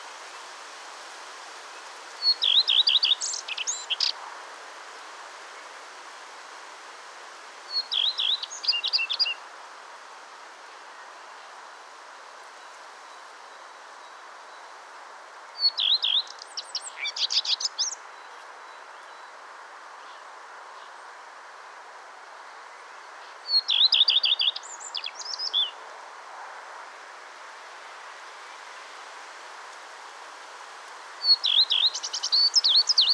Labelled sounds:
Common Redstart (Phoenicurus phoenicurus)